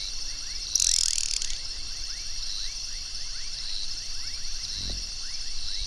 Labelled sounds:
Sickle-winged Nightjar (Eleothreptus anomalus)
- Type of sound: song, canto y sonido mecánico o instrumental
- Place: Reserva Natural Rincón de Santa María. Ituzaingó, Corrientes, Argentina
- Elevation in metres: 90
- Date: 2015-10-20 22:00